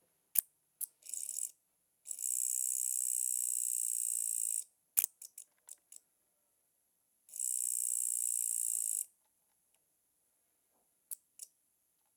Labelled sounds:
Heath Bushcricket (Gampsocleis glabra)
- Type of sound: rivalry song
- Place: Arrondissement de Florac (near Vebron), Lozère, Occitanie, France
- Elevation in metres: 1100
- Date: 2023-07-23 11:00